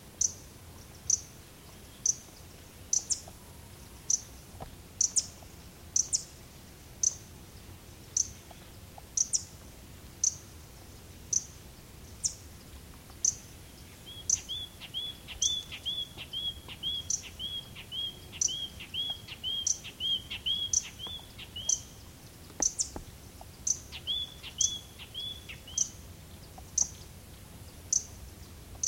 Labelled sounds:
Lesser Violetear (Colibri cyanotus)
- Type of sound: call